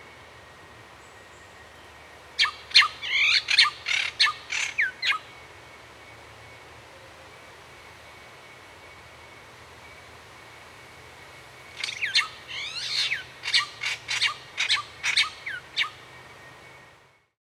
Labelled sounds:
Tooth-billed Bowerbird (Scenopoeetes dentirostris)
- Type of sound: song